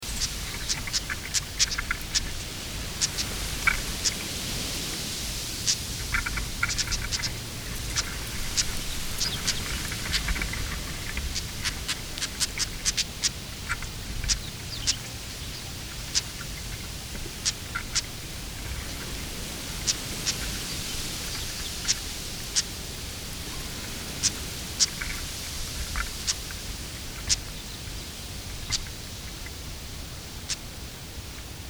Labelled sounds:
Stejneger's Stonechat (Saxicola stejnegeri)
- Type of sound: call
- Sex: male
- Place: Honghe National Nature Reserve, Heilongjiang, China
- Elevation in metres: 50
- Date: 2012-07-01 16:00
- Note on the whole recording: A pair in long grass (about 50cm high) at the edge of a swampy grass plain with scattered bushes. This is the male calling here, perhaps an alarm call. Same male as in the pair XC113527